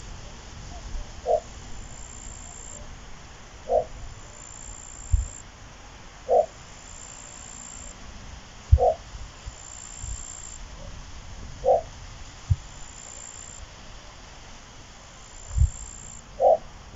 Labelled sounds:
Little Bittern (Ixobrychus minutus)
- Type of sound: call, song
- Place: San Germano dei Berici, Provincia di Vicenza, Veneto, Italy
- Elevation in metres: 10
- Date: 2020-06-05 18:30